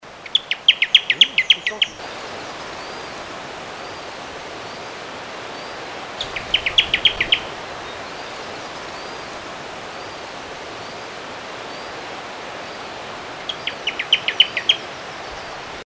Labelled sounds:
Common Newtonia (Newtonia brunneicauda)
- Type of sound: song
- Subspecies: brunneicauda
- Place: Parc Mosa, Ifaty, Toliara, Madagascar
- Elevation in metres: 20
- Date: 2013-11-28 09:00